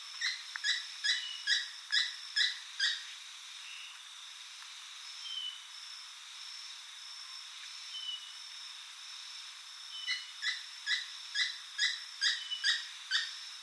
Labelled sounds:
Buff-throated Tody-Tyrant (Hemitriccus rufigularis)
- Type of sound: call
- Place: Quebrada Mishquiyacu, Moyobamba, San Martin, Peru
- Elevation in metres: 1600
- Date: 2015-06-25 10:00